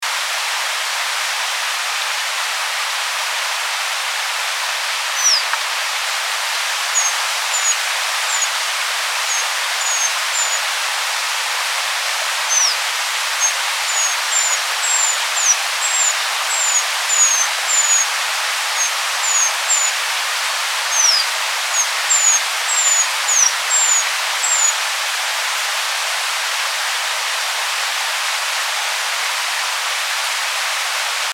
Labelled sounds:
Gould's Shortwing (Heteroxenicus stellatus)
- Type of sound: call
- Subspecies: stellatus
- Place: Mishmi Hills, above Hunli, Arunachal Pradesh, India
- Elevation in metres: 2250
- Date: 2013-04-08 12:15
- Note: Feeding in a gulley with a very small stream. Presumably at this location either on migration or as a non-breeding visitor. Three different individuals seen on this date in this area